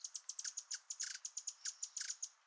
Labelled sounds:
Rufous-tailed Hummingbird (Amazilia tzacatl)
- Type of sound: call
- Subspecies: jucunda
- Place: Mindo, Cantón San Miguel de Los Bancos, Pichincha, Ecuador
- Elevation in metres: 1500
- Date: 2023-10-03 09:00
- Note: hovering at feeder; lower frequency calls (single and treb and quad) are R.t. Hummer